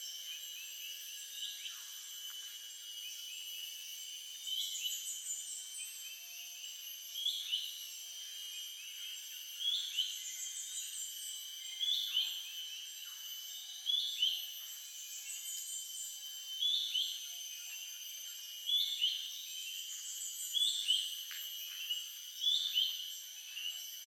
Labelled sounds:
Malaysian Hawk-Cuckoo (Hierococcyx fugax)
- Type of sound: song